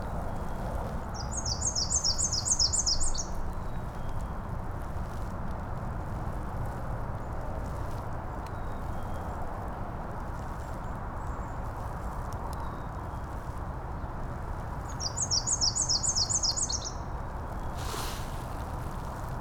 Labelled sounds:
Nashville Warbler (Leiothlypis ruficapilla)
- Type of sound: song
- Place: Halifax, Halifax Regional Municipality, Nova Scotia, Canada
- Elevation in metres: 70
- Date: 2015-05-24 08:30
- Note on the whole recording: Nashville warbler spontaneously singing. Some traffic noise